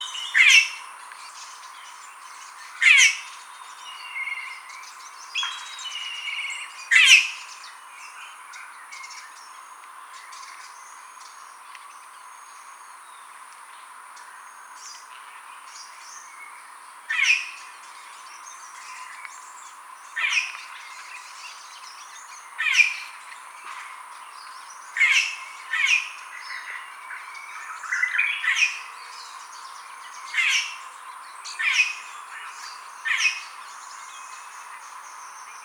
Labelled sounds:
Splendid Starling (Lamprotornis splendidus)
- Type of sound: call
- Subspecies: splendidus
- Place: Lekki, Lagos, Nigeria
- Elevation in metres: 10
- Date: 2018-02-03 11:00